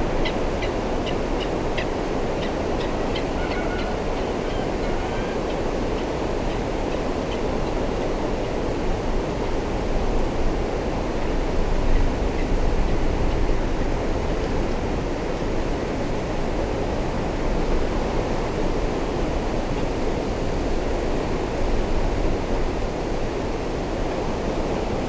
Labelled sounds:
Gyrfalcon (Falco rusticolus)
- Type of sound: song